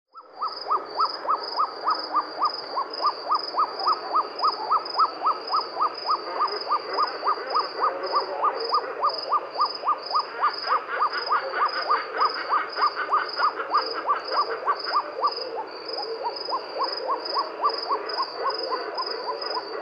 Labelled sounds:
Freckled Nightjar (Caprimulgus tristigma)
- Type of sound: song
- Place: Negash lodge, Ethiopia
- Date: 2015-12-21 5:30